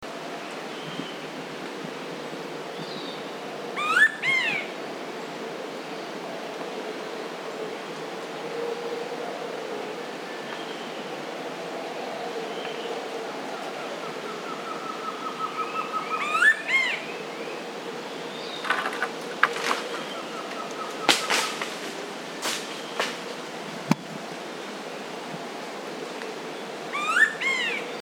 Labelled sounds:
Waved Woodpecker (Celeus undatus)
- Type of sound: song
- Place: Parauapebas, Para, Brazil
- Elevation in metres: 440
- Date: 2011-08-27 06:30